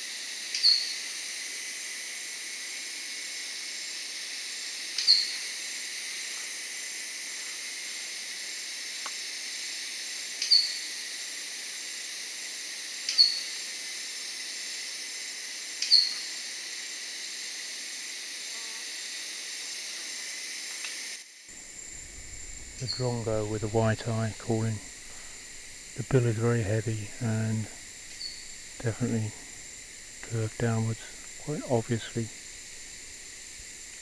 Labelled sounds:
Hair-crested Drongo (Dicrurus hottentottus)
- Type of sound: call